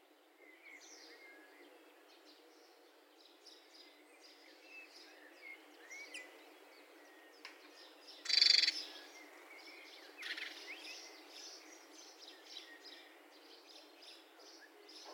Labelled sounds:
House Sparrow (Passer domesticus)